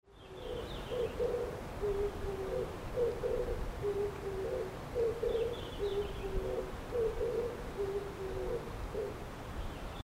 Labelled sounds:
Oriental Turtle Dove (Streptopelia orientalis)
- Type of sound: subsong
- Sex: male
- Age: adult
- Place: Yuzhno-Sakhalinsk, Gorod Yuzhno-Sakhalinsk, Sakhalin Oblast, Russian Federation
- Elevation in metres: 140
- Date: 2013-07-12 09:00